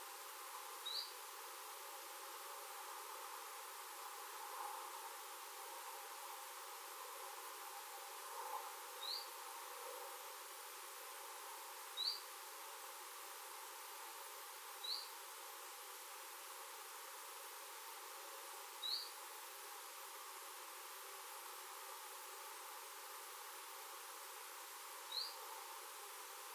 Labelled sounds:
Common Chiffchaff (Phylloscopus collybita)
- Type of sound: call